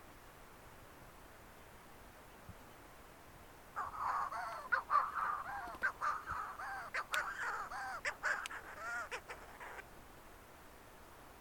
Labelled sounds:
Manx Shearwater (Puffinus puffinus)
- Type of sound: song